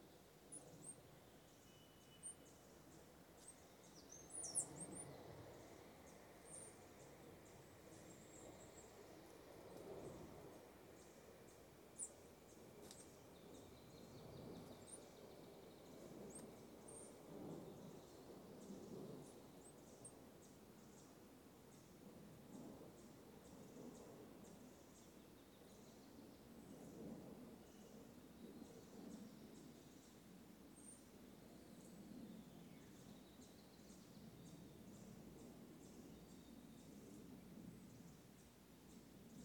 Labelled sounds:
Grey-browed Brushfinch (Arremon assimilis)
- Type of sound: song